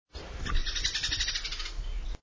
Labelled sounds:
Buff-browed Foliage-gleaner (Syndactyla rufosuperciliata)
- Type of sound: call
- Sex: female, male
- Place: Tetãvore Misiones, Paraguay
- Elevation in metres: 70
- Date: 2001-08-25 08:00
- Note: A single call (chatter) from a bird of unknown sex